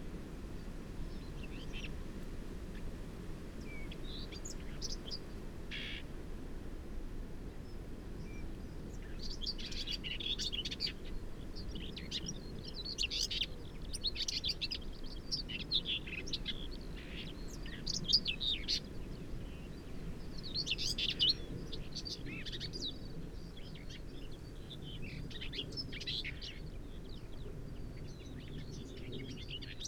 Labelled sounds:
Common Whitethroat (Curruca communis)
- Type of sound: song